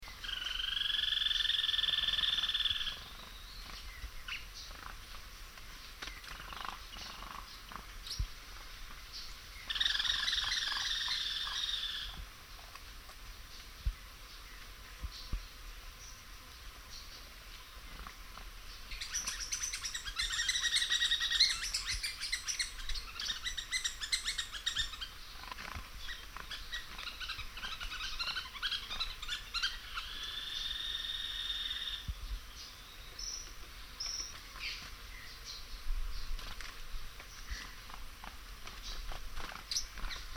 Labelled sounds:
Scarlet-backed Woodpecker (Veniliornis callonotus)
- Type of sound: call, song
- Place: Zarumilla, Tumbes, Peru
- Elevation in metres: 280
- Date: 2009-10-15 08:30